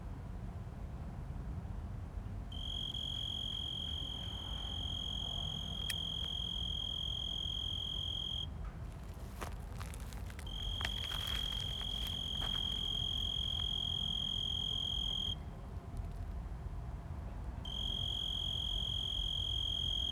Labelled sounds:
Oecanthus dulcisonans
- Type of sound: calling song
- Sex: male
- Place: Maresme (near Premià de Dalt), Barcelona, Catalunya, Spain
- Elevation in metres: 160
- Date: 2023-06-17 23:00
- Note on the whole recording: In the grassy vegetation next to the small road. At the beginning the singing is of longer duration, as I get closer the outlines are shorter. Difficult to locate the point from which it sings